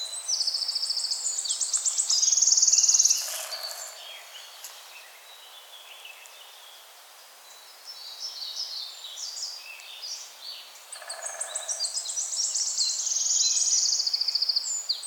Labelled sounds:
Wood Warbler (Phylloscopus sibilatrix)
- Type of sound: song